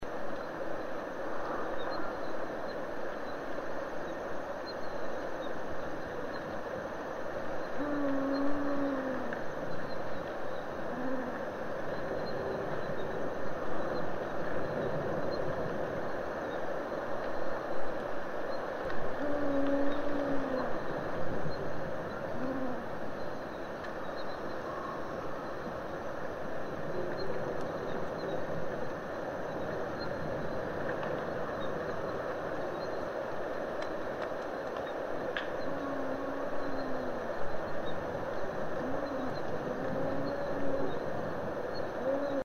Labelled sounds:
Spotted Eagle-Owl (Bubo africanus)
- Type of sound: call
- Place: Wadi Darbat, Dhofar, Oman
- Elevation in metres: 280
- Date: 2014-01-04 04:23
- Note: Individual calling at night in riverine forest. Recording Equipment: Telinga Pro 7 Stereo Dat Mic, Sounddevices 702